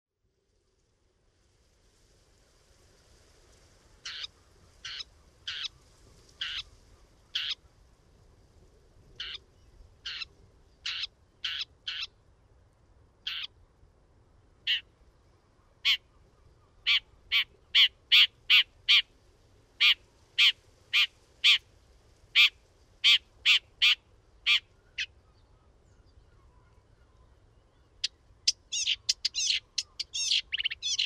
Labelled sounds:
Red-backed Shrike (Lanius collurio)
- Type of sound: call, song
- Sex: male
- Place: Hallands Väderö, Skåne län, Sweden
- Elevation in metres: 10
- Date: 2021-05-30 13:30
- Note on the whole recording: Male entering territory of another male, calling and giving a short song and/or mimicry. Then, from 0:43, being chased away by territorial male (XC653741)